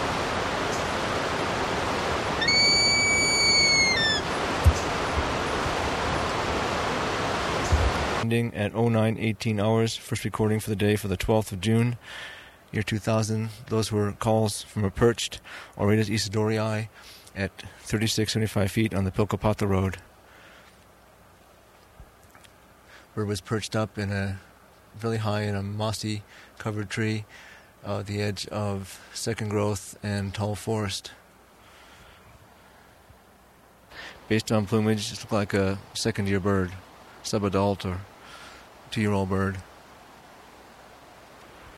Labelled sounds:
Black-and-chestnut Eagle (Spizaetus isidori)
- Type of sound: call